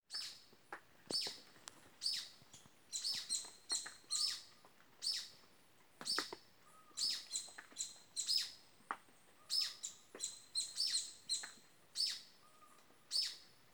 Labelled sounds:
Streak-capped Treehunter (Thripadectes virgaticeps)
- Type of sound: song
- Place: Santa Rosa Bird Lodge (The Birdwatcher's House), Ecuador
- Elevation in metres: 2100
- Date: 2019-02-16 07:01